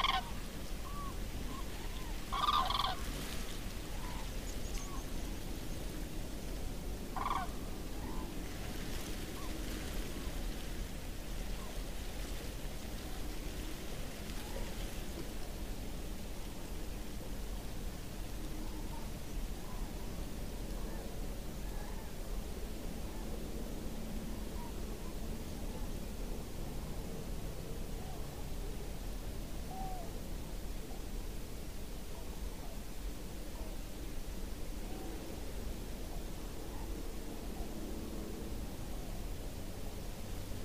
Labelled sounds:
Common Crane (Grus grus)
- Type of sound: flight call